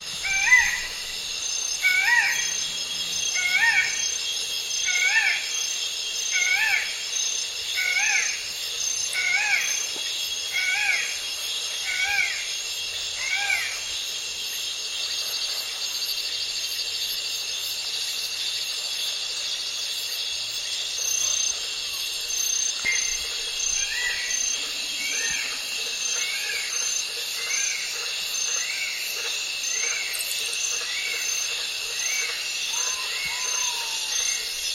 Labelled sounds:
Sombre Kingfisher (Todiramphus funebris)
- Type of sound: call
- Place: Weda, Central Halmahera, North Maluku, Indonesia
- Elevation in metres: 200
- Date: 2013-09-16 07:00